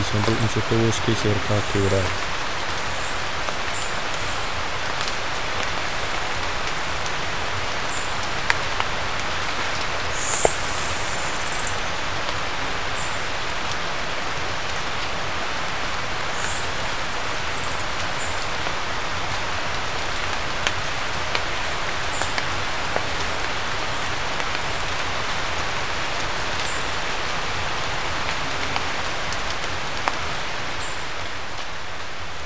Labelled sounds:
Chestnut-capped Brushfinch (Arremon brunneinucha)
- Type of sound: song